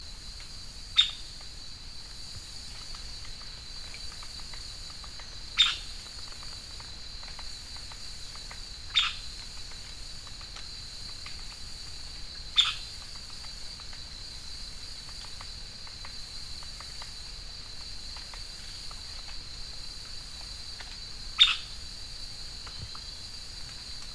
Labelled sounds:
White-spotted Woodpecker (Veniliornis spilogaster)
- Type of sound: call
- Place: Itapoá - Volta Velha, Santa Catarina, Brazil
- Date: 2004-08-10 09:00
- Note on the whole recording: ID certainty 100%. (Archiv. tape 334 side A track 19 seq. A)